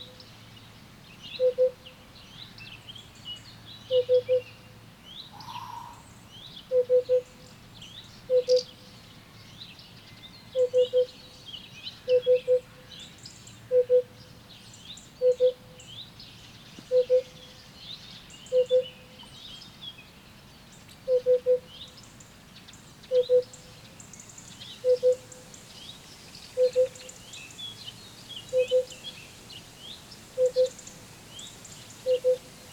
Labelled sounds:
Eurasian Hoopoe (Upupa epops)
- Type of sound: song